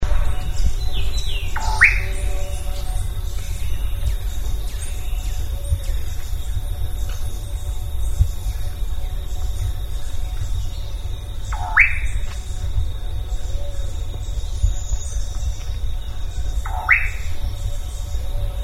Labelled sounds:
Whiskered Wren (Pheugopedius mystacalis)
- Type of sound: song
- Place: San Bernardo (Cundinamarca), Colombia
- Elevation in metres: 2500
- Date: 2008-08-03